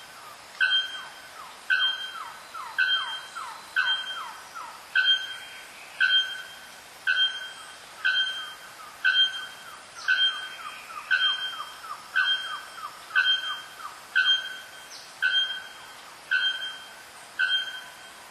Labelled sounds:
Bare-throated Bellbird (Procnias nudicollis)
- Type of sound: song